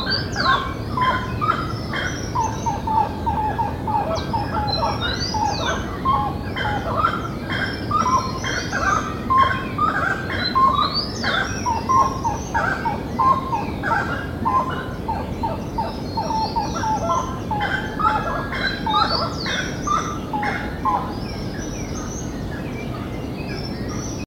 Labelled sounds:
Grey-cowled Wood Rail (Aramides cajaneus)
- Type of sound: duet